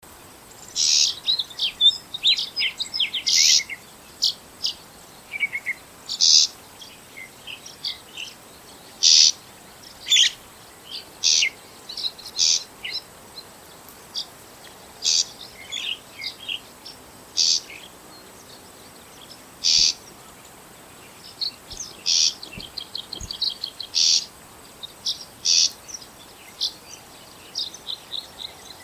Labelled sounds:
Manchurian Reed Warbler (Acrocephalus tangorum)
- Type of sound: call
- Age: adult
- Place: Krathum Rai (near Bangkok), Nong Chok, Krung Thep Maha Nakhon, Thailand
- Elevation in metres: 0
- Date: 2024-04-09 07:15